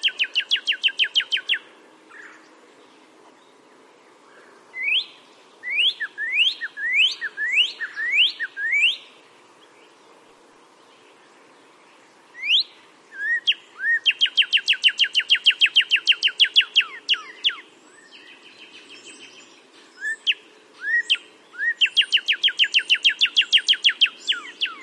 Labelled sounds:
Northern Cardinal (Cardinalis cardinalis)
- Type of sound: song